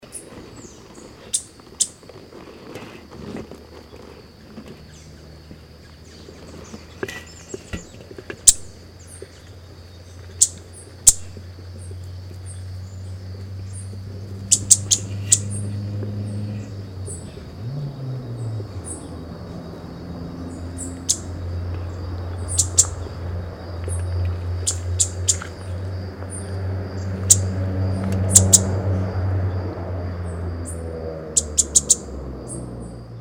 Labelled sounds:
Black-and-white Warbler (Mniotilta varia)
- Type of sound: call
- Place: Las Cruces Biological Station, San Vito Cotobrus, Puntarenas, Costa Rica
- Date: 2008-12-06 17:19